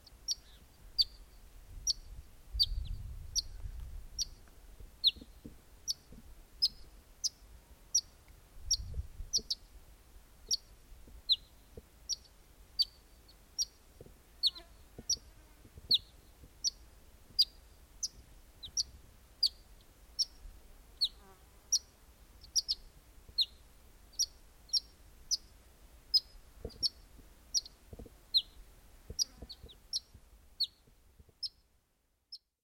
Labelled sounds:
Grey-necked Bunting (Emberiza buchanani)